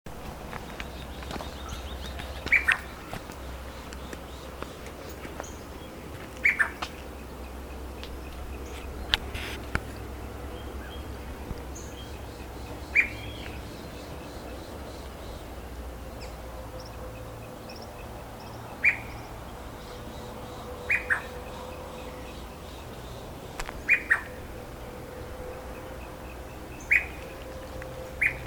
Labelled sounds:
Bicolored Wren (Campylorhynchus griseus)
- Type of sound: call, song
- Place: Barichara, Santander, Colombia
- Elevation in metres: 750
- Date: 2012-12-04 06:45
- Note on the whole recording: Dry forest habitat